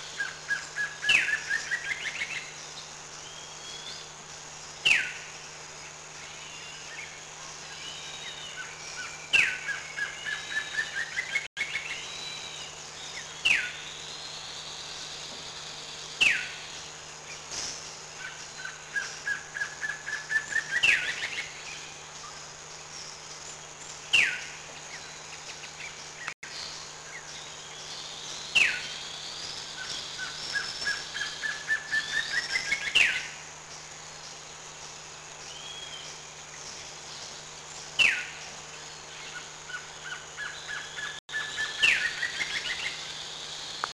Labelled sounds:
Black-crested Antshrike (Sakesphorus canadensis)